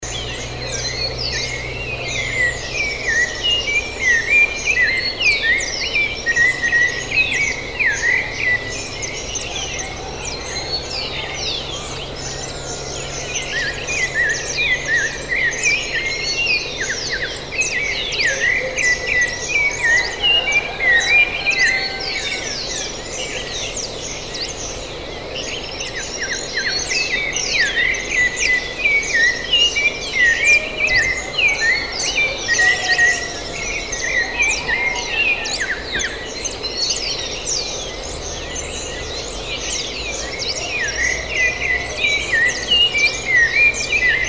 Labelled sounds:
Rufous-bellied Thrush (Turdus rufiventris)
- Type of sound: song
- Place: Salta: Vaqueros, 12 km N Salta, Argentina
- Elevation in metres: 1270
- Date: 2021-12-21 06:06